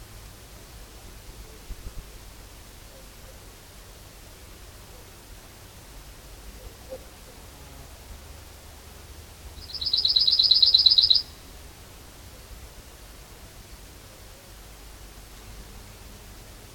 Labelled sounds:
Cirl Bunting (Emberiza cirlus)
- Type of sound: song